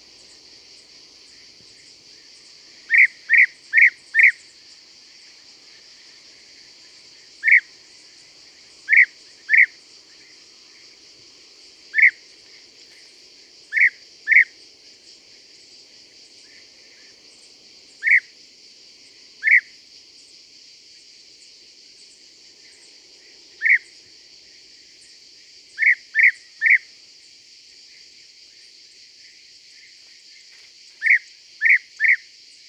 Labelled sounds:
European Bee-eater (Merops apiaster)